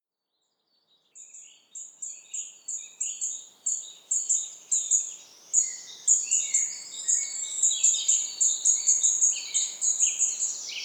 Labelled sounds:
Hawfinch (Coccothraustes coccothraustes)
- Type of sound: alarm call
- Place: Planken Wambuis, Netherlands
- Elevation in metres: 50
- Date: 2021-05-25 06:55